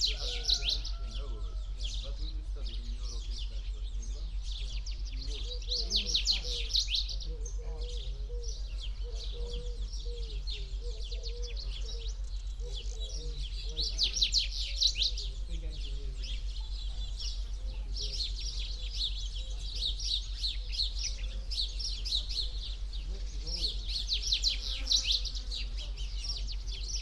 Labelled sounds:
House Bunting (Emberiza sahari)
- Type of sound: song